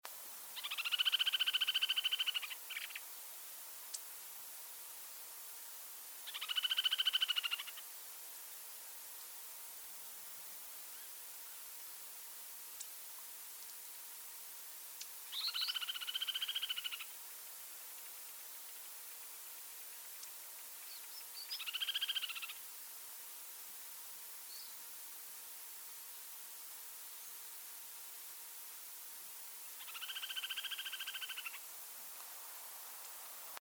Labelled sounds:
Suiriri Flycatcher (Suiriri suiriri)
- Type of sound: call
- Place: Agua Blanca, Santa Cruz, Bolivia
- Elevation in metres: 500
- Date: 2001-09-25 12:00
- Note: Natural vocalizations from a bird about 4-7m up in tall Prosopis tree in dense chaco woodland. Overcast and remarkably cool weather. Recording was edited to remove competing vocalizations from Polioptila (so intervals are shorter than natural)